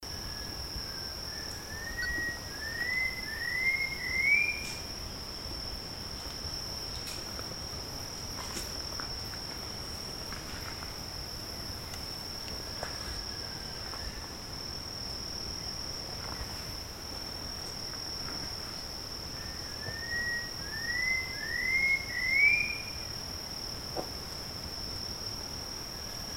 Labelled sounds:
Fraser's Rufous Thrush (Stizorhina fraseri)
- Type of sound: song
- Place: Bwindi Impenetrable National Park, Kanungu, Western Region, Uganda
- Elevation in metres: 1800
- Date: 2020-03-06 11:00